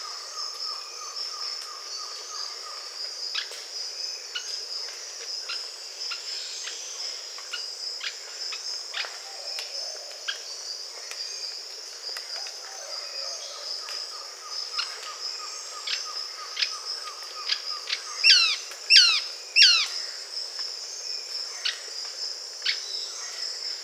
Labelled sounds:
Ochre-bellied Flycatcher (Mionectes oleagineus)
- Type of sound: song